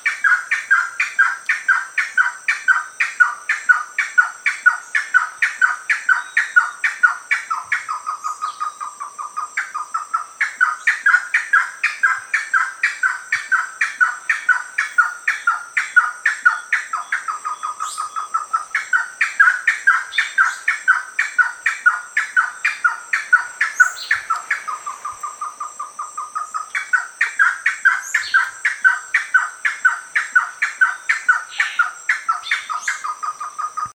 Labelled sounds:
Brown Wood Rail (Aramides wolfi)
- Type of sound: song